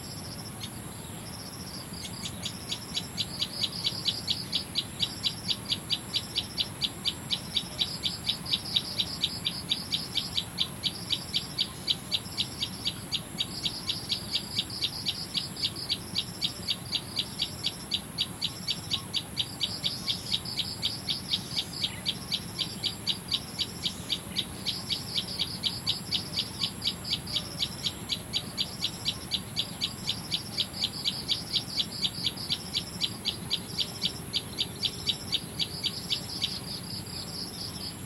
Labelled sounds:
Plain Prinia (Prinia inornata)
- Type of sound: call
- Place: Pantai Trisik, Srandakan, Kabupaten Bantul, Daerah Istimewa Yogyakarta, Indonesia
- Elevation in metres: 0
- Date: 2015-04-05 09:00